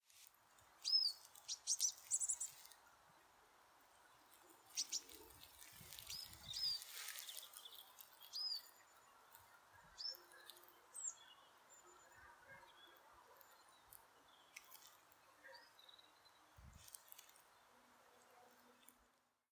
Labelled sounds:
Coal Tit (Periparus ater)
- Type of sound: call
- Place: Derbyshire Dales District, Derbyshire, England, United Kingdom
- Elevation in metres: 120
- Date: 2019-02-11 13:30
- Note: Recorded on iPhone built in microphone